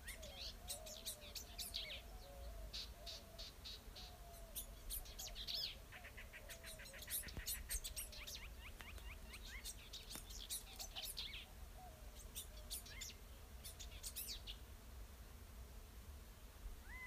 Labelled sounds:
Bell's Vireo (Vireo bellii)
- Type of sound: song